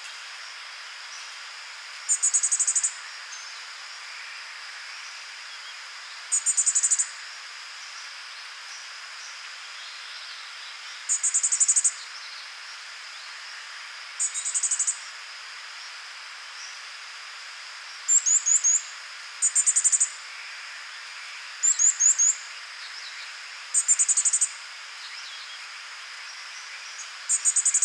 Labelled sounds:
Chestnut-bellied Tit (Sittiparus castaneoventris)
- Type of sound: call